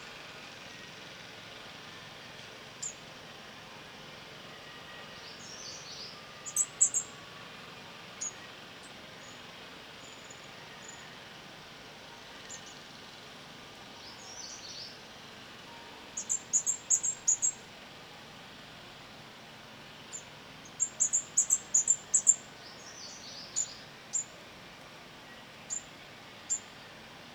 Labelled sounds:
Fire-breasted Flowerpecker (Dicaeum ignipectus)